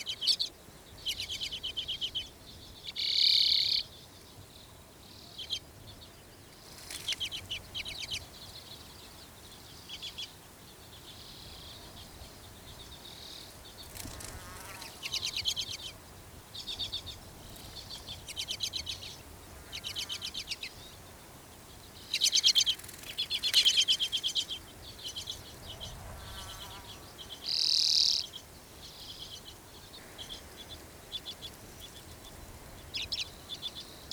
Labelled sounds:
Arctic Redpoll (Acanthis hornemanni)